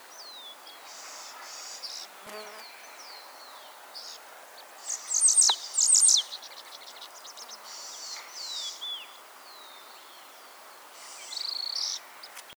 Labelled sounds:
Band-tailed Sierra Finch (Porphyrospiza alaudina)
- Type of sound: song